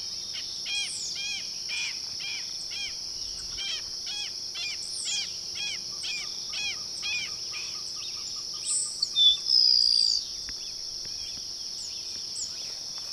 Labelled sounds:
Grassland Sparrow (Ammodramus humeralis)
- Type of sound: song